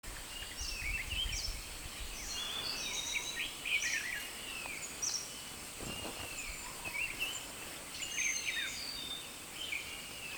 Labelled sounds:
Hume's Leaf Warbler (Phylloscopus humei)
- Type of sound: types call
- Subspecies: mandellii
- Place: Tatkon, Yamethin, Naypyidaw Union Territory 600 call, Myanmar
- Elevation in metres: 2
- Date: 2015-10-27 08:30